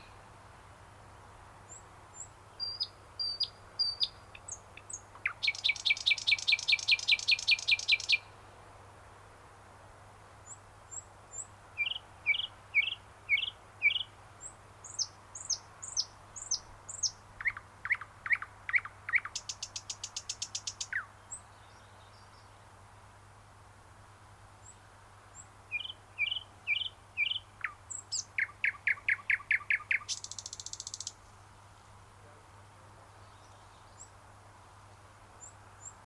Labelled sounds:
Thrush Nightingale (Luscinia luscinia)
- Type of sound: song